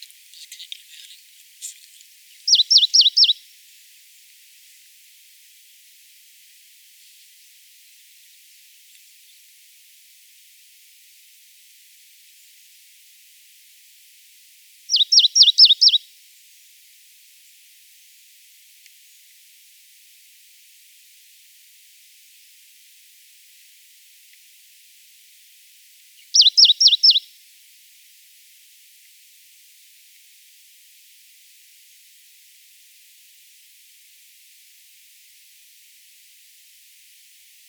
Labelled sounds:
Dusky Warbler (Phylloscopus fuscatus)
- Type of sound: song